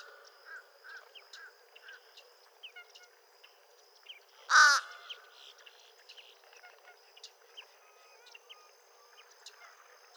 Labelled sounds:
Fish Crow (Corvus ossifragus)
- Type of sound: call